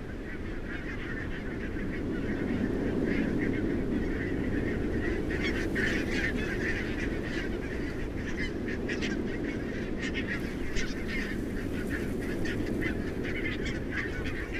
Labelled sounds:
Barnacle Goose (Branta leucopsis)